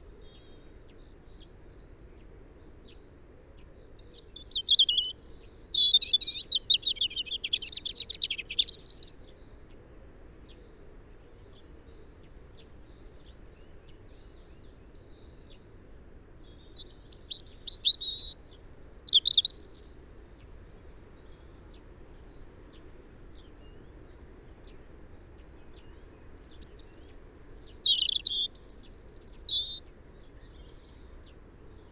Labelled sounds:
European Robin (Erithacus rubecula)
- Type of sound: song